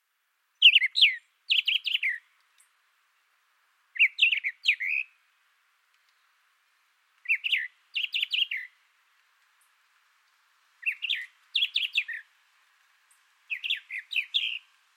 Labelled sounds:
Tropical Mockingbird (Mimus gilvus)
- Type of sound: song
- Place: Riohacha, La Guajira, Colombia
- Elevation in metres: 0
- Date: 2016-12-11 09:00